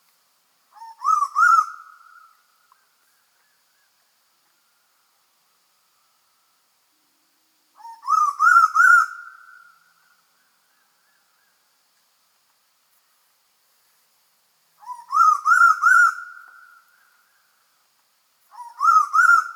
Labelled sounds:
Pacific Koel (Eudynamys orientalis)
- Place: Earlwood, City of Canterbury-Bankstown, New South Wales, Australia
- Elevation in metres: 20
- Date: 2020-11-03 05:00